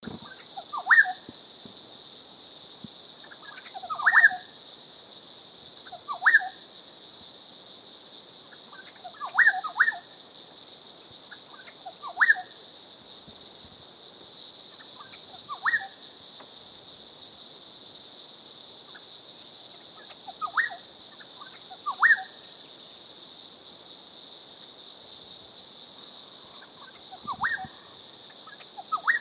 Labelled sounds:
Black-headed Oriole (Oriolus larvatus)
- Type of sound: song
- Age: adult
- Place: Makana Local Municipality, Western District, Eastern Cape, South Africa
- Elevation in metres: 550
- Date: 2020-02-15 11:30
- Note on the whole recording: Two birds calling from trees in a wooded valley in mid summer on a calm warm morning